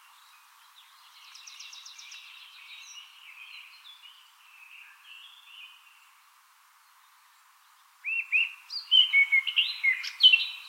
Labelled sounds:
Eurasian Blackcap (Sylvia atricapilla)
- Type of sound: song